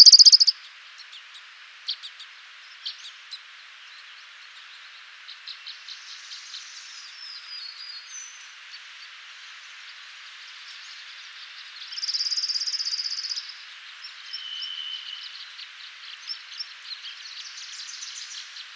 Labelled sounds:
Red Crossbill (Loxia curvirostra)
- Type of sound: call